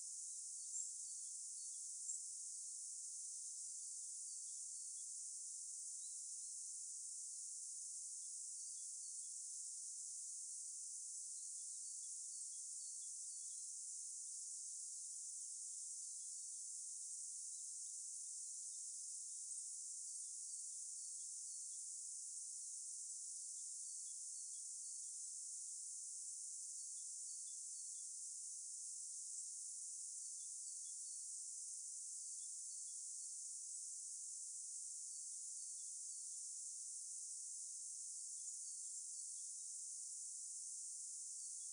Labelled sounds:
Goldcrest (Regulus regulus)
- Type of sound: call